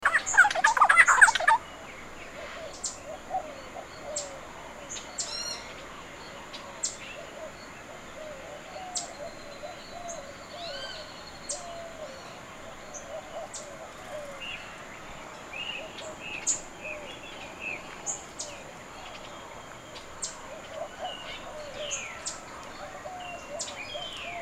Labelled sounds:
Giant Wren (Campylorhynchus chiapensis)
- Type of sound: song
- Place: nr Puerto Arista, Chiapas, Mexico
- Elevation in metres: 10
- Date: 2015-03-23 07:36
- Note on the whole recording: Probably the same bird(s) as on XC271707, XC271708